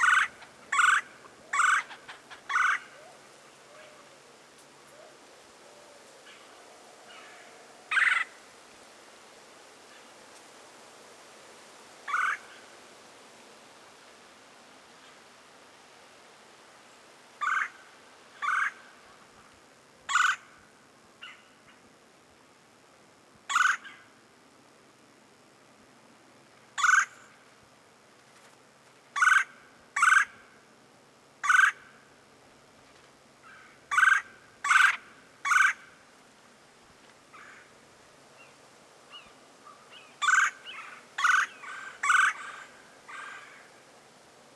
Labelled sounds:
Red-bellied Woodpecker (Melanerpes carolinus)